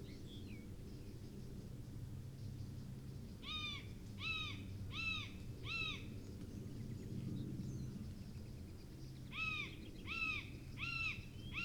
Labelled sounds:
Common Buzzard (Buteo buteo)
- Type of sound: call